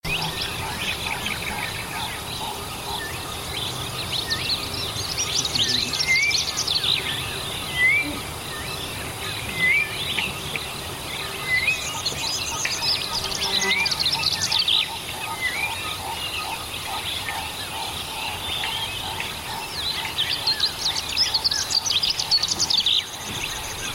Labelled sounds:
Cape Grassbird (Sphenoeacus afer)
- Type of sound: call
- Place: Makhado, Far North, Limpopo, South Africa
- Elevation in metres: 1300
- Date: 2015-12-14 05:30
- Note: Bird seen calling from long grass in the early morning during the dawn chorus in summer